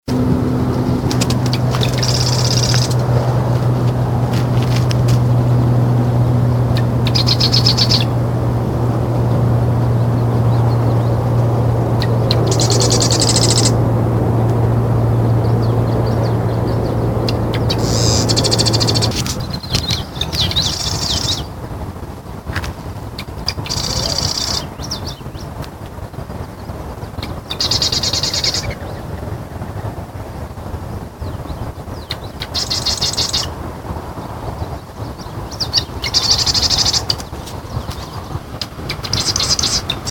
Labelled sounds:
Marsh Wren (Cistothorus palustris)
- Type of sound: song
- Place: Irvine, Orange County, California, United States
- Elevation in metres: 10
- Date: 2014-06-04 15:30
- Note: Found between Ponds 3 and 4 on Pond 3 side of dirt trail. Quite vocal for 20 minutes on and off. Most distinct and playback matched with iBird Pro application